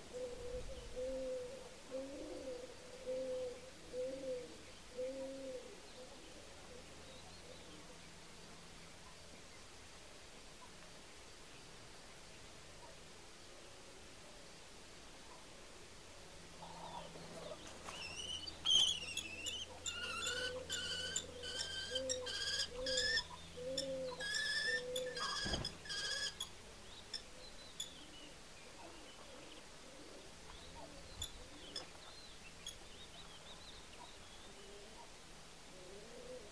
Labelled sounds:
Common Kestrel (Falco tinnunculus)
- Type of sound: call